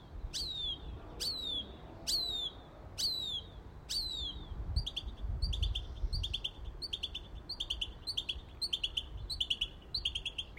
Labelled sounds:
Northern Mockingbird (Mimus polyglottos)